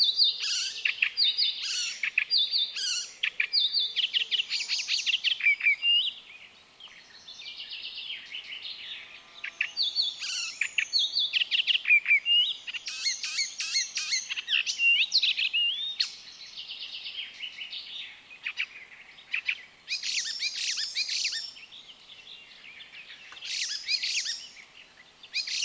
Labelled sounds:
Icterine Warbler (Hippolais icterina)
- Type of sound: song